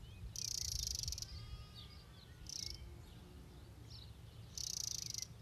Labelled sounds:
Eurasian Wren (Troglodytes troglodytes)
- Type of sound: alarm call
- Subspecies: zetlandicus
- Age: adult
- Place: Quendale, Shetland Islands, Scotland, United Kingdom
- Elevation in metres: 10
- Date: 2023-05-10 10:00
- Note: Alarm calls from bird around old building where presumably nesting; lambs and House Sparrows in background